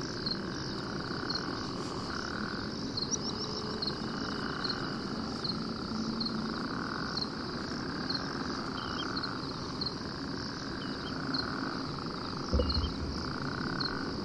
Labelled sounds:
Lichtenstein's Sandgrouse (Pterocles lichtensteinii)